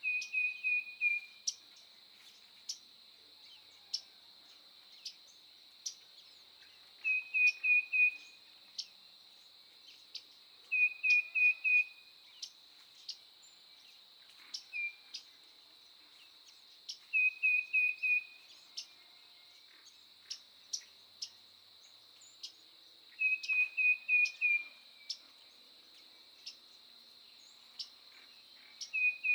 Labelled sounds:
Tufted Titmouse (Baeolophus bicolor)
- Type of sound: song